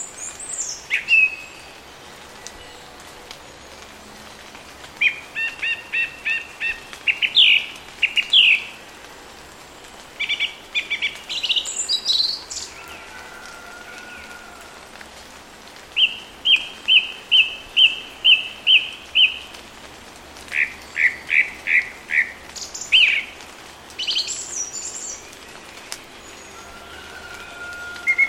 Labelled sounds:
Song Thrush (Turdus philomelos)
- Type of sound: song